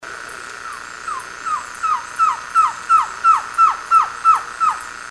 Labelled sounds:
Green-backed Trogon (Trogon viridis)
- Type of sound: song
- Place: Miracatu, Sao Paulo State, Brazil
- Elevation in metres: 40